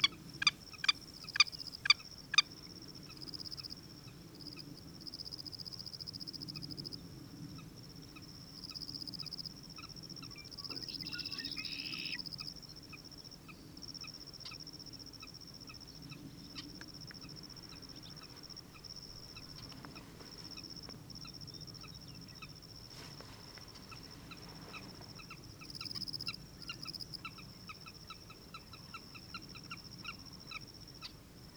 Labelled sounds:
Willet (Tringa semipalmata)